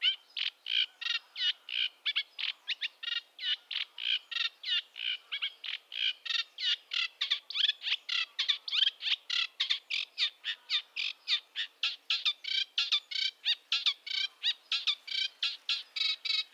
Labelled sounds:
Eurasian Reed Warbler (Acrocephalus scirpaceus)
- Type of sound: song